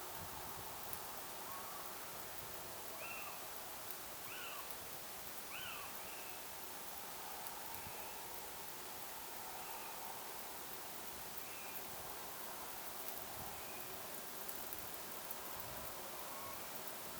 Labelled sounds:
Little Owl (Athene noctua)